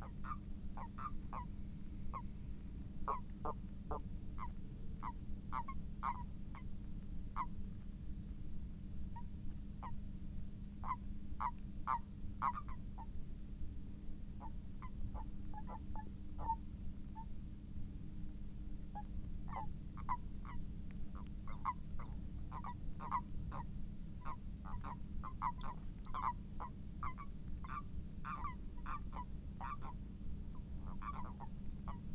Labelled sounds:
Common Toad (Bufo bufo)
- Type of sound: advertisement call